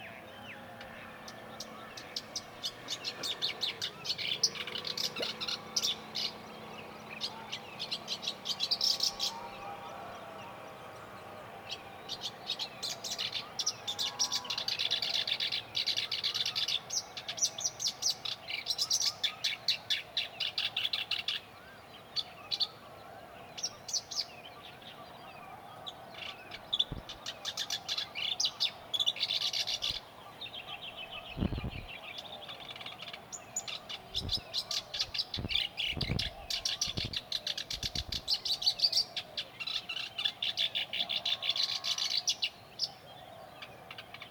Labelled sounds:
Black-browed Reed Warbler (Acrocephalus bistrigiceps)
- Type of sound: song
- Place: Shuanglihu Wetland, Taiwan
- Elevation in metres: 0
- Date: 2018-04-29 06:42
- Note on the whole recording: A singing individual sighted in the marshes